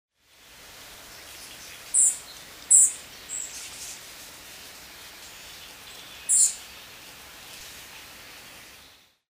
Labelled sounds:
Allen's Hummingbird (Selasphorus sasin)
- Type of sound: flight call
- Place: San Diego Botanical Gardens (near Encinitas), San Diego County, California, United States
- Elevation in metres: 80
- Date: 2017-01-14 09:34